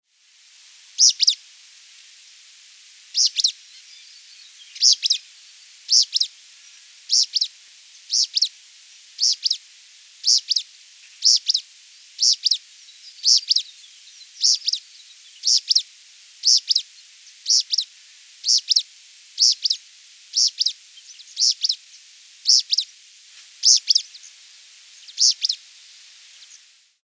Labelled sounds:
Pale-breasted Spinetail (Synallaxis albescens)
- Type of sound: song
- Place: Saladillo, Buenos Aires, Argentina